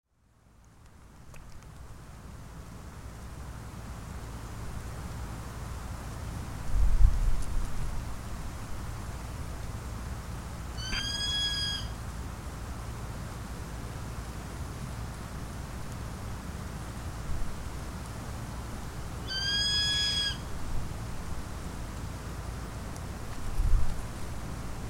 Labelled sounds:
Buffy Fish Owl (Ketupa ketupu)
- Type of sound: call
- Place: Libong Island, Na Kluea, Kantang District, Trang, Thailand
- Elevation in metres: 10
- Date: 2011-03-18 19:45